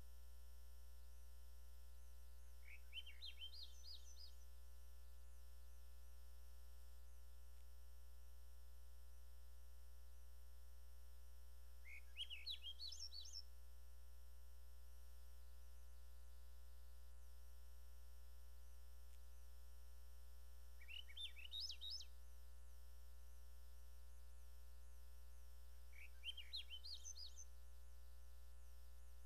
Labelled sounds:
Swainson's Thrush (Catharus ustulatus)
- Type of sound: song